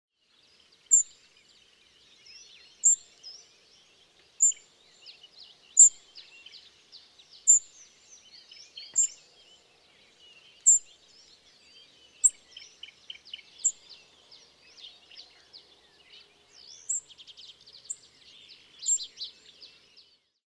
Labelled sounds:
Yellow Bishop (Euplectes capensis)